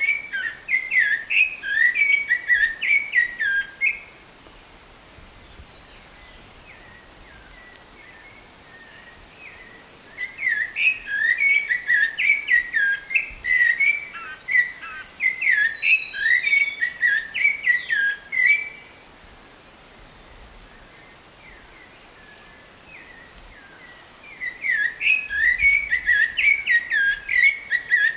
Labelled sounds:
Rufous-bellied Thrush (Turdus rufiventris)
- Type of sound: song